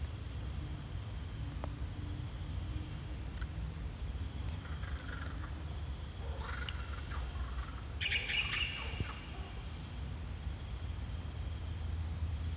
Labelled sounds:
Grey Currawong (Strepera versicolor)
- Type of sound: call
- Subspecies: arguta
- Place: Latrobe, Latrobe Council, Tasmania, Australia
- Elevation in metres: 20
- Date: 2017-04-08 17:30